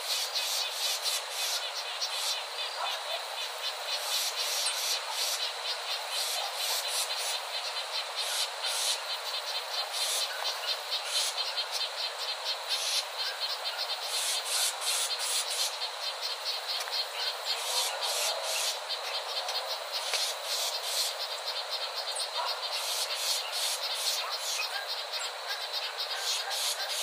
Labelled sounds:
Red-breasted Nuthatch (Sitta canadensis)
- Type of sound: call
- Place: Dover, Kent County, Delaware, United States
- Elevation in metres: 10
- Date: 2016-10-29 18:00
- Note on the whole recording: Kind of hard to hear the nuthatches at times, due to the rather loud Carolina Wren. Wwo birds giving a call I'd never heard before, alarm call perhaps? Filtered and amplified